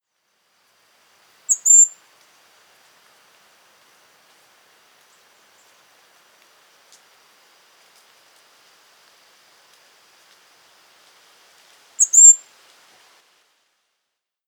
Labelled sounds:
Crimson-crowned Flowerpecker (Dicaeum nehrkorni)
- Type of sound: call
- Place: Gunung Mahawu, Minahasa, North Sulawesi, Indonesia
- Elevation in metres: 1300
- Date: 2023-07-26 07:27
- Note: Verbal notes missed it (so initial a Mystery), but my bird list show this recording (and hence XC825302) as seen. Crimson-crowned was seen near the crater rim in the active mixed-species flock w/ Warbling and Black-crowned White-eyes and Myzomela